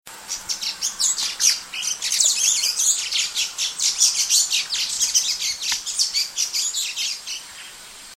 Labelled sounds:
Pale Flycatcher (Melaenornis pallidus)
- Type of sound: song
- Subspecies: murinus
- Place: B8 rest stop (150km from Divundu), Namibia
- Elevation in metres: 1200
- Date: 2009-11-19 11:29